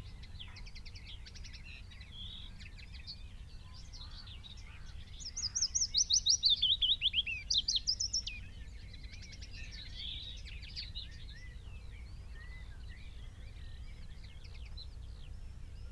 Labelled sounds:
Willow Warbler (Phylloscopus trochilus)
- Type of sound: song